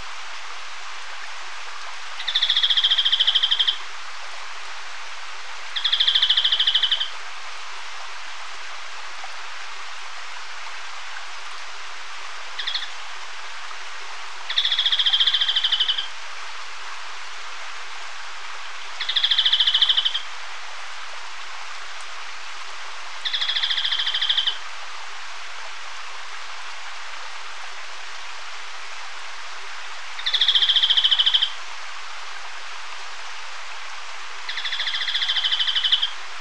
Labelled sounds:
Chusquea Tapaculo (Scytalopus parkeri)
- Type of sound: song